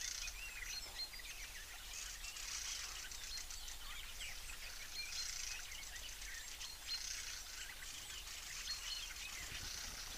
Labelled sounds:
Mistle Thrush (Turdus viscivorus)